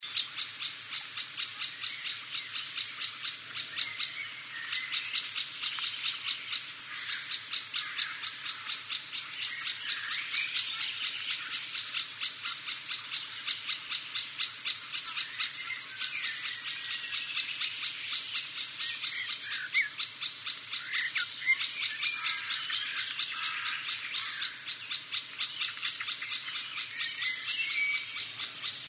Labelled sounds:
Middle Spotted Woodpecker (Dendrocoptes medius)
- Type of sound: call
- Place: Geuldal - Mechelen tot Epen, Netherlands
- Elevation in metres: 50
- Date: 2011-06-11 08:00